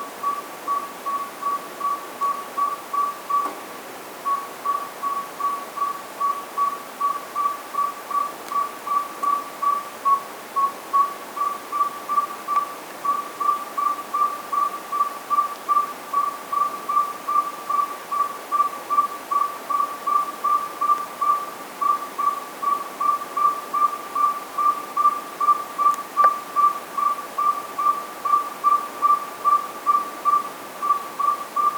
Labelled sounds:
Northern Saw-whet Owl (Aegolius acadicus)
- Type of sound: song